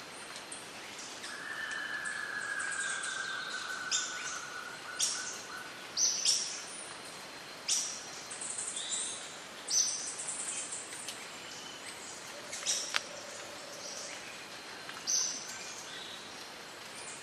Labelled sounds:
Ornate Flycatcher (Myiotriccus ornatus)
- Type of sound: call